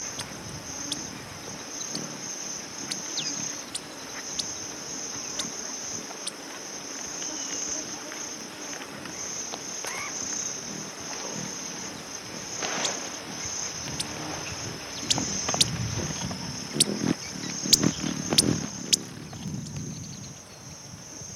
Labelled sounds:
White-tailed Goldenthroat (Polytmus guainumbi)
- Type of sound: call
- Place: Gran Sabana southern side, Bolivar, Venezuela
- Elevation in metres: 800
- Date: 2002-07-28 08:30
- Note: ID certainty 100%. (Archiv. tape 155 side A track 24 seq. A)